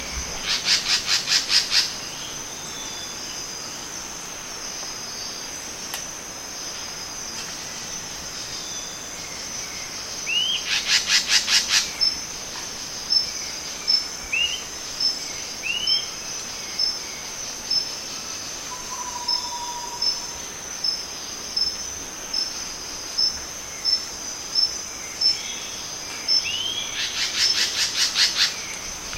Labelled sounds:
Blyth's Paradise Flycatcher (Terpsiphone affinis)
- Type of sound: call
- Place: Tabin Wildlife Preserve, Lahad Datu, Sabah, Malaysia
- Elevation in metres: 280
- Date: 2013-08-24 07:00